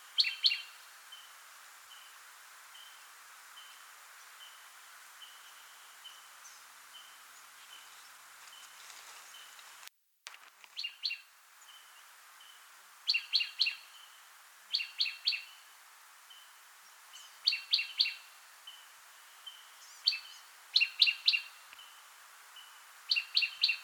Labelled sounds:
Oak Titmouse (Baeolophus inornatus)
- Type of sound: call